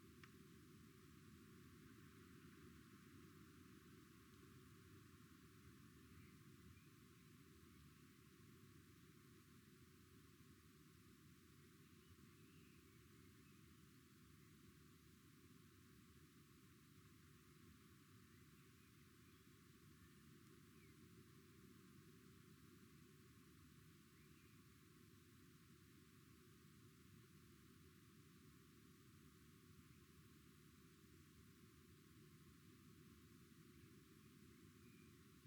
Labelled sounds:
Common Blackbird (Turdus merula)
- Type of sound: dawn song